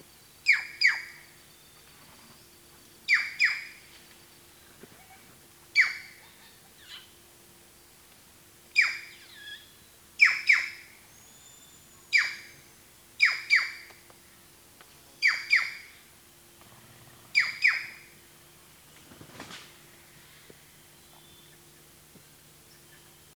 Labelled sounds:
Black-chested Jay (Cyanocorax affinis)
- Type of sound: call